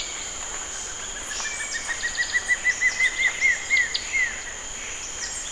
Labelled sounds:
Greyish Mourner (Rhytipterna simplex)
- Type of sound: call
- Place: Rio Grande area, Bolivar, Venezuela
- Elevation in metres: 100
- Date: 2002-07-23 08:00
- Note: ID certainty 100%. (Archiv. tape 151 side A track 29 seq. B)